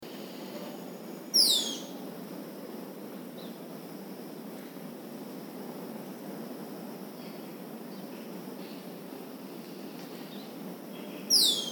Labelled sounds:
Rose-throated Becard (Pachyramphus aglaiae)
- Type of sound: song
- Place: Barra de Santiago, Jujutla, Ahuachapan, El Salvador
- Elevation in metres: 10
- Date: 2014-05-15 10:30